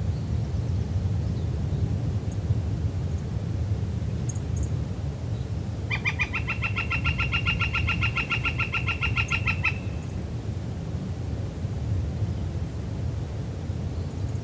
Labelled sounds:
Northern Flicker (Colaptes auratus)
- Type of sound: call